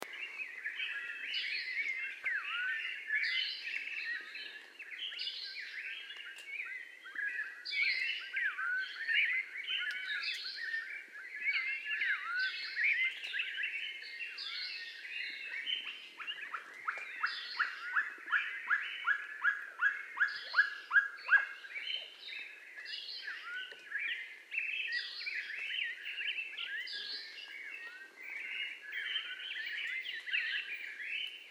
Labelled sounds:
Rufous-backed Thrush (Turdus rufopalliatus)
- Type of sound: call, song
- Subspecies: rufopalliatus
- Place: Cañón Cieneguilla, Alamos, Sonora, MX, Mexico
- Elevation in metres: 400
- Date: 2019-07-25 05:07
- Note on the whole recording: at least two birds singing at dawn; some great songs, but over a loud background; louder after 0:50; a.k.a. T. r. grisior